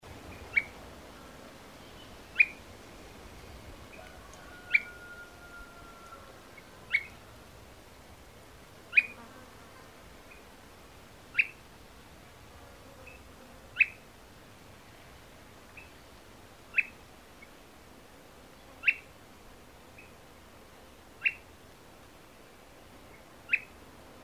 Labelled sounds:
Brown-crested Flycatcher (Myiarchus tyrannulus)
- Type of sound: call
- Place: Patrocínio, Minas Gerais State, Brazil
- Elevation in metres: 950
- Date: 2021-06-10 09:30